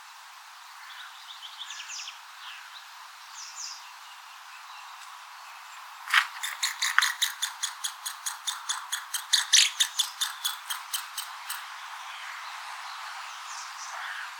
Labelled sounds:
Reeves's Pheasant (Syrmaticus reevesii)
- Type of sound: song